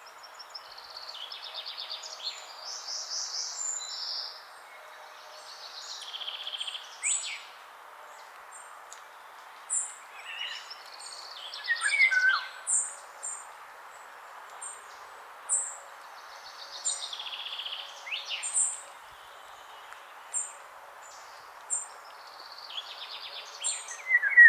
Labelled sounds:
Eurasian Golden Oriole (Oriolus oriolus)